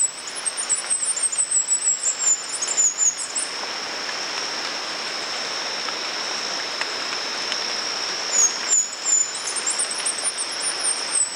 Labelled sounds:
Golden-eyed Flowerpiercer (Diglossa glauca)
- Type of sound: song